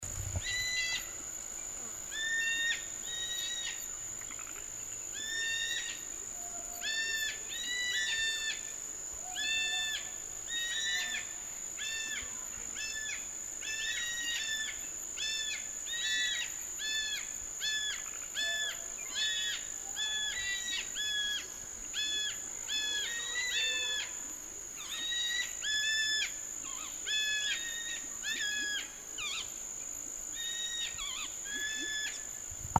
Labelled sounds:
Blue-eyed Cockatoo (Cacatua ophthalmica)
- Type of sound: call
- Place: Kilu Ridge, Kimbe Bay, New Britain, Papua New Guinea
- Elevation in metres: 250
- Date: 2009-07-18 10:00